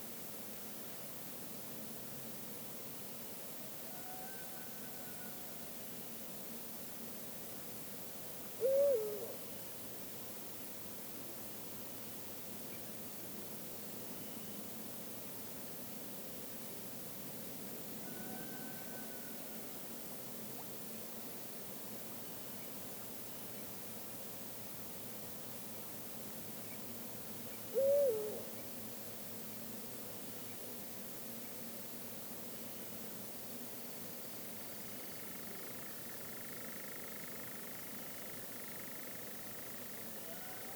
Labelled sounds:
Eurasian Eagle-Owl (Bubo bubo)
- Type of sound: song